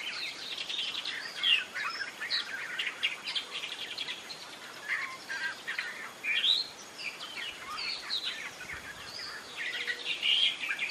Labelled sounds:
Long-tailed Mockingbird (Mimus longicaudatus)